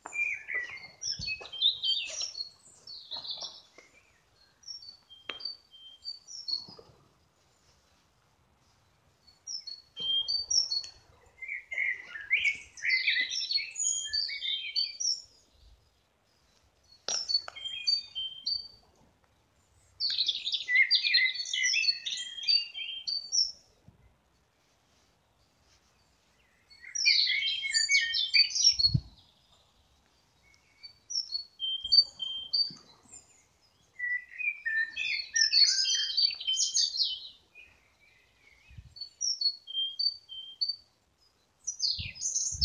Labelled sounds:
Great Tit (Parus major)
- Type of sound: song